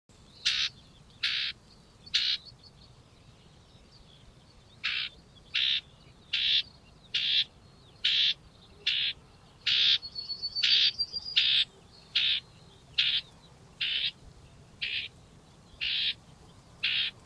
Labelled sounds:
Common Whitethroat (Curruca communis)
- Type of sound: call
- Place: Brandenburg (near Heidesee), Brandenburg, Germany
- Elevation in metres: 30
- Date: 2017-07-07 05:48